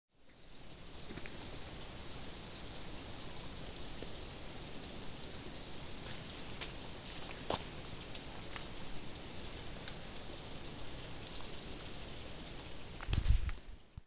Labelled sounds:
Black-capped Tyrannulet (Phyllomyias nigrocapillus)
- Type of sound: call
- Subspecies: nigrocapillus
- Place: Tenerife, Valle del Cauca, Colombia
- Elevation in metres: 2800
- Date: 2020-11-27 10:00